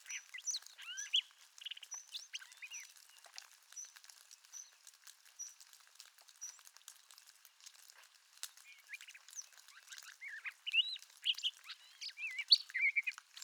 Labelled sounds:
Curve-billed Thrasher (Toxostoma curvirostre)
- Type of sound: song